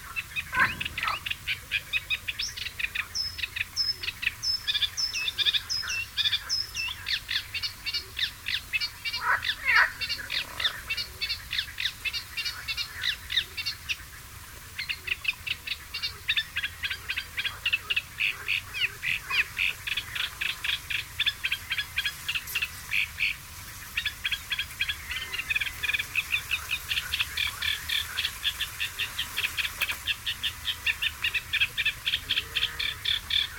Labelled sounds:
Eurasian Reed Warbler (Acrocephalus scirpaceus)
- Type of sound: song